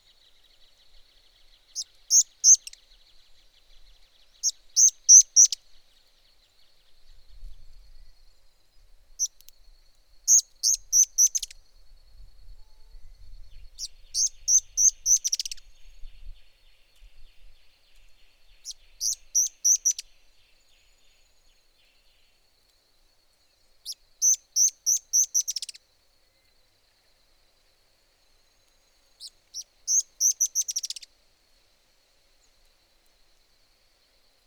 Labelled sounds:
Pallid Spinetail (Cranioleuca pallida)
- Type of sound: song